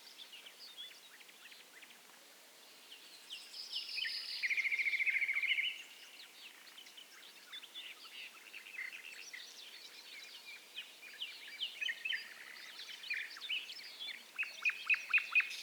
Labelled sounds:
Common Nightingale (Luscinia megarhynchos)
- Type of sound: song